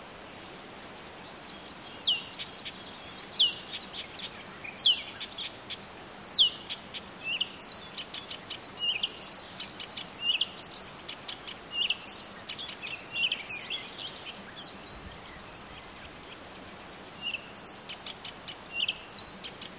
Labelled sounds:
Blyth's Reed Warbler (Acrocephalus dumetorum)
- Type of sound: song